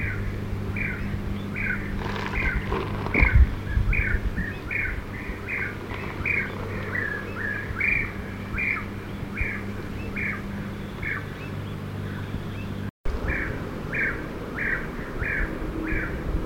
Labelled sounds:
Tawny-breasted Tinamou (Nothocercus julius)
- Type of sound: song